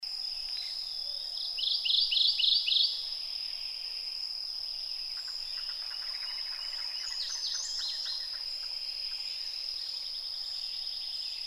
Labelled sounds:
Kentucky Warbler (Geothlypis formosa)
- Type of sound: song
- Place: Four Oaks, Johnston County, North Carolina, United States
- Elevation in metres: 30
- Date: 2021-06-05 07:41